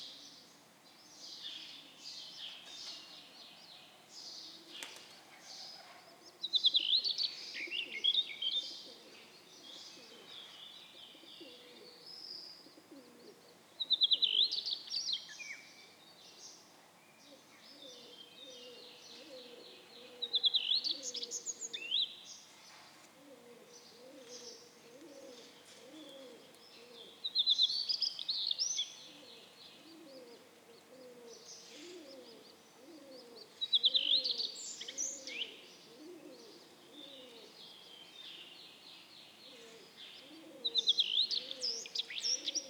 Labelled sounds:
Common Redstart (Phoenicurus phoenicurus)